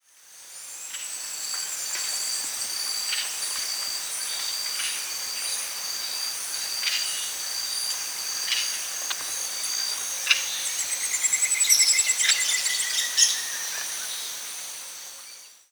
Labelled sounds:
Amazon Kingfisher (Chloroceryle amazona)
- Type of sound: flight call
- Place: Crique Trois-Rois, French Guiana
- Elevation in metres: 10
- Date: 2020-06-24 07:00